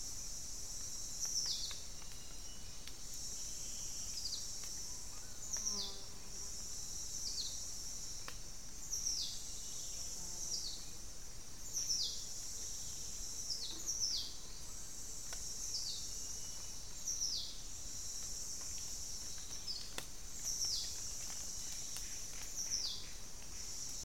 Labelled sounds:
Blue-throated Brown Sunbird (Cyanomitra cyanolaema)
- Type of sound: song
- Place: Lompole, Bandundu, Mai-Ndombe, Congo (Democratic Republic)
- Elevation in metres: 360
- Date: 2022-12-16